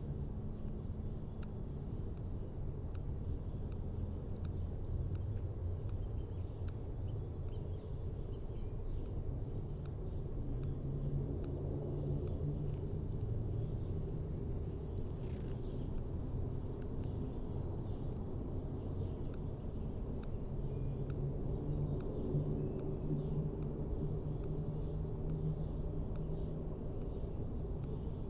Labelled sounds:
Blue-throated Mountaingem (Lampornis clemenciae)
- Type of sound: song